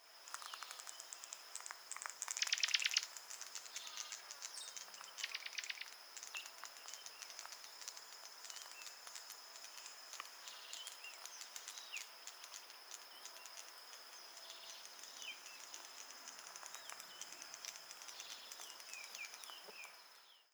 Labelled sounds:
Grey-backed Camaroptera (Camaroptera brevicaudata)
- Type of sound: song
- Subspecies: aschani
- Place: Swara Plains Conservancy, Lukenya, Machakos County, Kenya
- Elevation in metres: 1600
- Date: 2020-02-01 11:30
- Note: Two birds excitedly calling/singing, numerous clicks (with bill or wing?). Same as XC524187